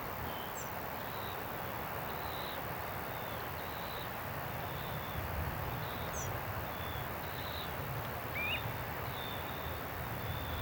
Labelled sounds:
European Pied Flycatcher (Ficedula hypoleuca)
- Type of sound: flight call, nocturnal flight call
- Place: Ouessant, Finistère, Bretagne, France
- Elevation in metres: 30
- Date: 2020-08-16 01:00